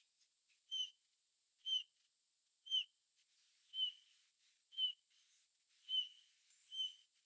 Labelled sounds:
Rusty-tailed Flycatcher (Ficedula ruficauda)
- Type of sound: call
- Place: Agumbe, Shimoga, Karnataka, India
- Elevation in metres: 650
- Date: 2016-01-16 14:00